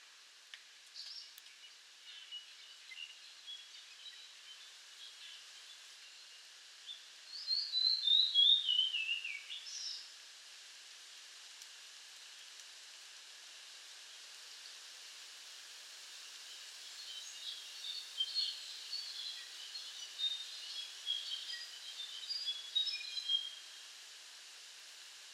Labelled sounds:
Canyon Wren (Catherpes mexicanus)
- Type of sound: song